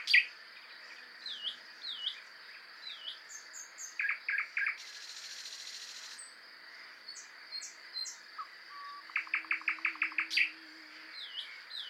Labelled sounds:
Thrush Nightingale (Luscinia luscinia)
- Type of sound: song